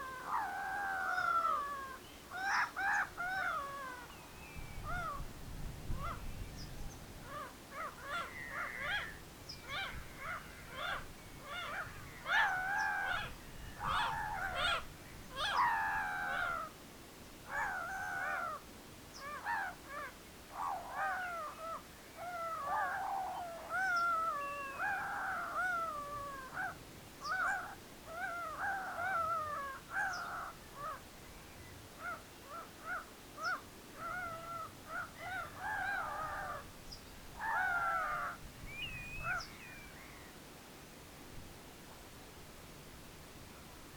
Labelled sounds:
Black-headed Gull (Chroicocephalus ridibundus)
- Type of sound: call